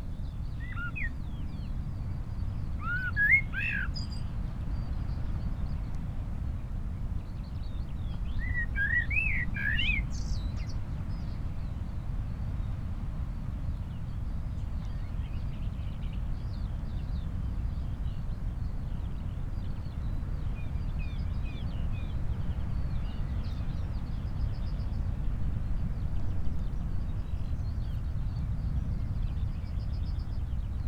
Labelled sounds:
Common Blackbird (Turdus merula)
- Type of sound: song